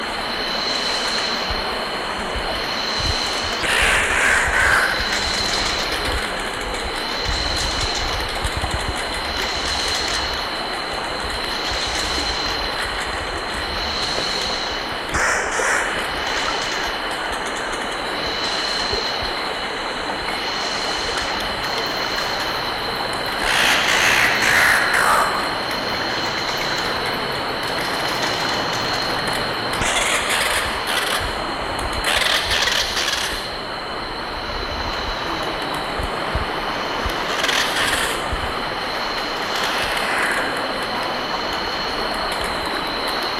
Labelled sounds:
Oilbird (Steatornis caripensis)
- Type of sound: call
- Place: Caripe area, Monagas, Venezuela
- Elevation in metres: 900
- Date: 1995-01-21 19:30
- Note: ID certainty 100%. (Archiv. tape 15 side A track 28 seq. A)